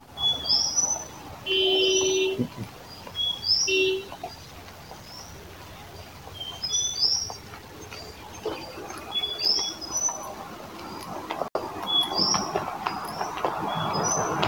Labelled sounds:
Large-billed Leaf Warbler (Phylloscopus magnirostris)
- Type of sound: call
- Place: Alagarmalai R.F., Madurai, Tamil Nadu, India
- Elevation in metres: 360
- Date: 2021-11-14 15:00